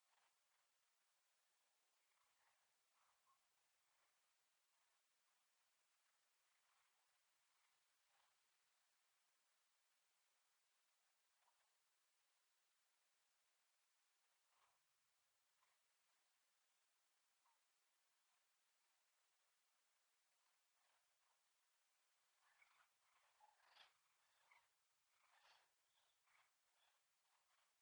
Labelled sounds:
Common Crane (Grus grus)
- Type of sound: flight call
- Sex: female, male
- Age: juvenile
- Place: Eys, Gulpen-Wittem, Limburg, Netherlands
- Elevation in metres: 170
- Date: 2019-02-27 12:46
- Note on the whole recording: 80 birds, including 2 calendars